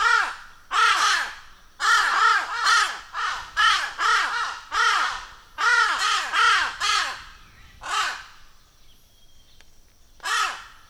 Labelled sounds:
White-billed Crow (Corvus woodfordi)
- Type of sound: call